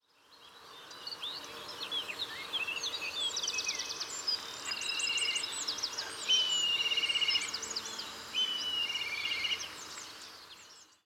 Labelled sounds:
Black Kite (Milvus migrans)
- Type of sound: call
- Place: Vourey (Les Thivolieres), France
- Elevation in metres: 185
- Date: 2001-03-24